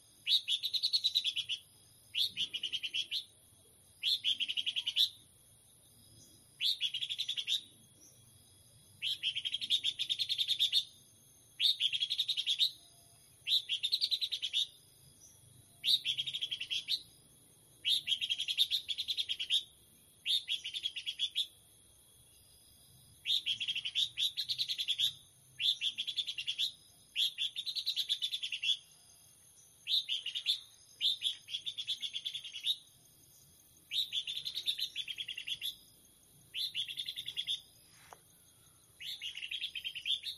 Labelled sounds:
Horsfield's Babbler (Malacocincla sepiaria)
- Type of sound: alarm call